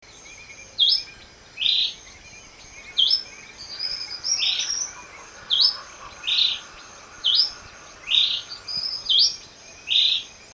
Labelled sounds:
Red-shouldered Tanager (Tachyphonus phoenicius)
- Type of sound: dawn song
- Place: piton de l'Armontabo, French Guiana
- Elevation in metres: 150
- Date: 2006-11-20 06:10